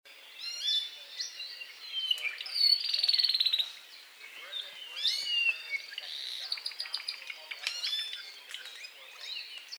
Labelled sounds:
Apapane (Himatione sanguinea)
- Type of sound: song
- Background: Iiwi (Drepanis coccinea)
- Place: Hakalau NWR, E slope Mauna Kea, Hawai'i (Big Island), HA, United States
- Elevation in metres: 1900
- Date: 2014-04-12 12:00
- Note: Natural song from unseen birds in O'hia-dominated fairly natural forest. This loud descending trill was the focal sound here, and while not visually confirmed, I'm pretty certain it is Apapane. The loud wheezy calls are I'iwi